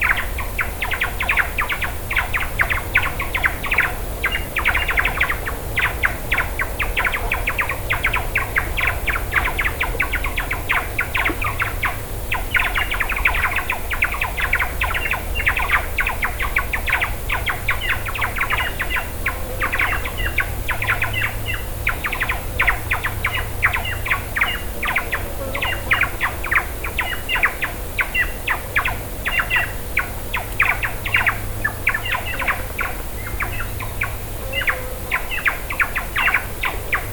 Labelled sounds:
Plush-crested Jay (Cyanocorax chrysops)
- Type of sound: chorus